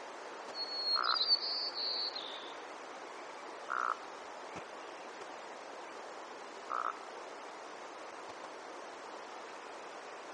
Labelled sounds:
Northern Raven (Corvus corax)
- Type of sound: call